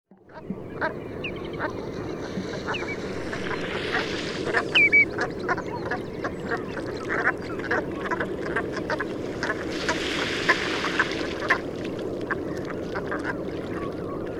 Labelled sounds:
Brant Goose (Branta bernicla)
- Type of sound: call
- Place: wad bij Lange Paal, Vlieland, Netherlands
- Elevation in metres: 0
- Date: 2012-04-29 20:00
- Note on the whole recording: quiet calls of a small bathing group. two birds fly in at the start